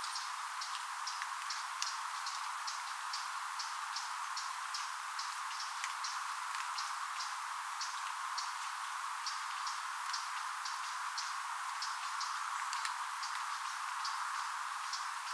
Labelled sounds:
Eurasian Blackcap (Sylvia atricapilla)
- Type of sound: alarm call